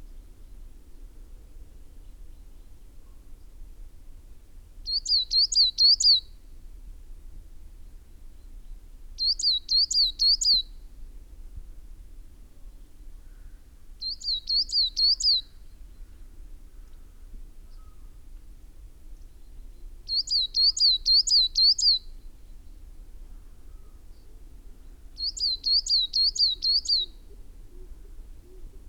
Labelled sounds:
Coal Tit (Periparus ater)
- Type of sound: song